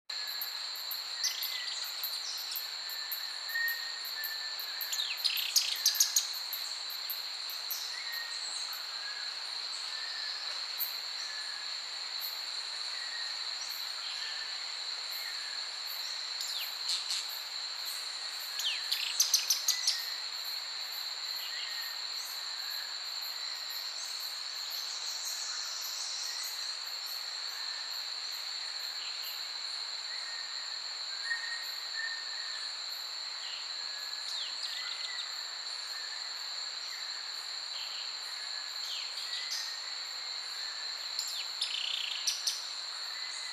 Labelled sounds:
Gullhodemanakin (Dixiphia erythrocephala)
- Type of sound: song
- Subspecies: erythrocephala
- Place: Asa Wright Nature Center, Trinidad & Tobago
- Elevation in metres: 300
- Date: 2011-05-01